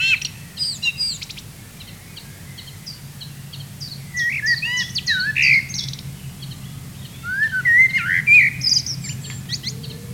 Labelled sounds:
Common Blackbird (Turdus merula)
- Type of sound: song